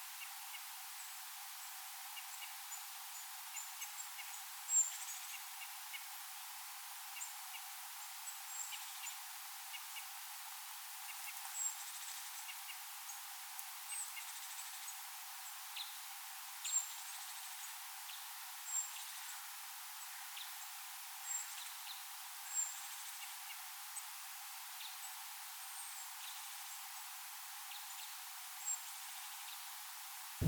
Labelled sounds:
Red Crossbill (Loxia curvirostra)
- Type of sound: call